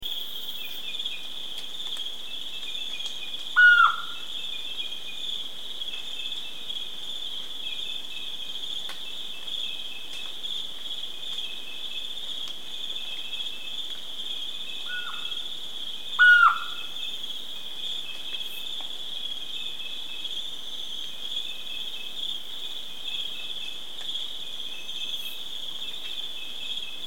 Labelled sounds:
Sao Tome Scops Owl (Otus hartlaubi)